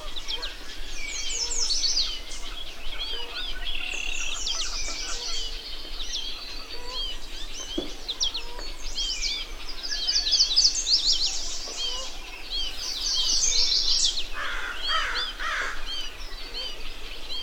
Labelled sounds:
American Goldfinch (Spinus tristis)